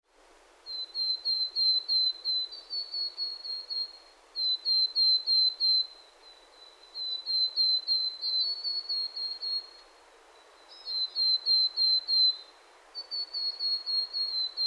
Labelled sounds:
Willow Tit (Poecile montanus)
- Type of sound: song
- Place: Gmina Lipowiec Kościelny, mławski, mazowieckie, Poland
- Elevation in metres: 160
- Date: 2017-02-27 10:30